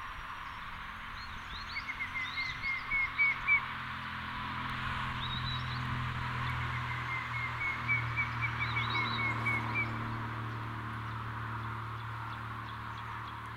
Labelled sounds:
Pallid Cuckoo (Cacomantis pallidus)
- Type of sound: call